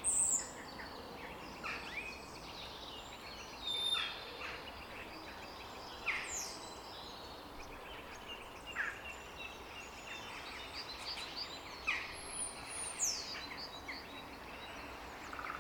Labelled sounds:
Common Starling (Sturnus vulgaris)